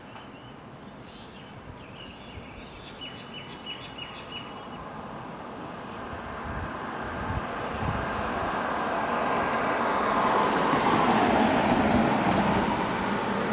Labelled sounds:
Common Myna (Acridotheres tristis)